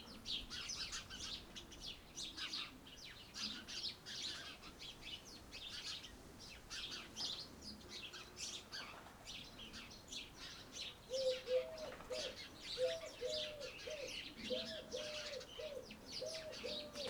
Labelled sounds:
House Sparrow (Passer domesticus)
- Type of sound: call